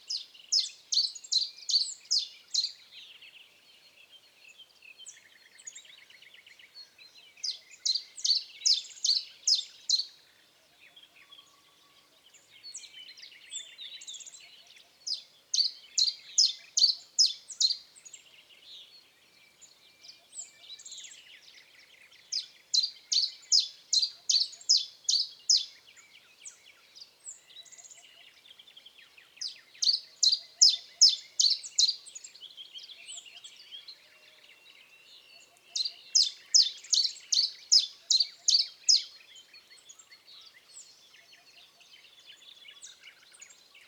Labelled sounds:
Common Chiffchaff (Phylloscopus collybita)
- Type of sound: song